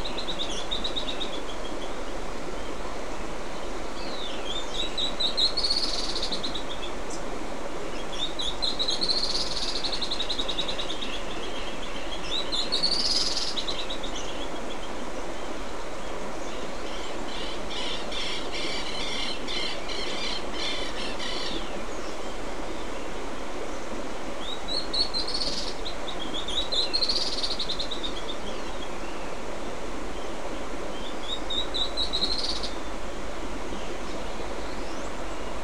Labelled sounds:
Dark-bellied Cinclodes (Cinclodes patagonicus)